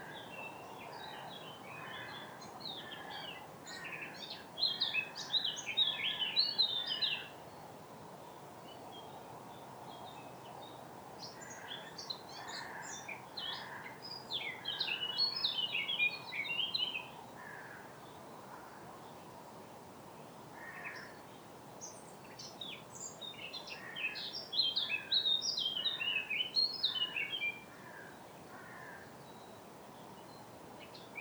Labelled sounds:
Eurasian Blackcap (Sylvia atricapilla)
- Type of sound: song